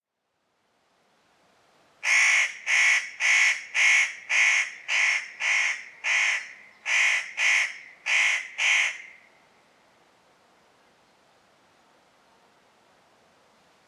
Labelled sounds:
Spotted Nutcracker (Nucifraga caryocatactes)
- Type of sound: call
- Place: RC-flygfältet, Vännäs Municipality, Västerbottens län, Sweden
- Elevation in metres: 80
- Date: 2021-07-13 09:00